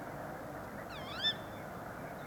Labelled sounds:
Tawny Owl (Strix aluco)
- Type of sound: nocturnal flight call
- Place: Arrondissement de Lisieux (near Petiville), Calvados, Normandie, France
- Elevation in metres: 20
- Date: 2023-05-03 06:30